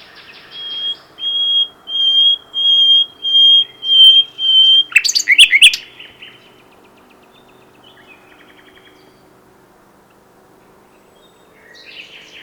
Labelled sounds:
Common Nightingale (Luscinia megarhynchos)
- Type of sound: song